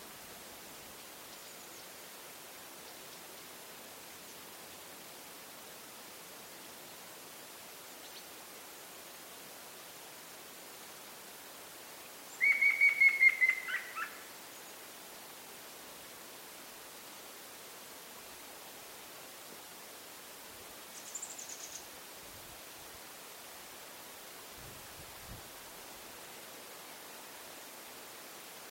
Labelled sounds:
Grey-headed Woodpecker (Picus canus)
- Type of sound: call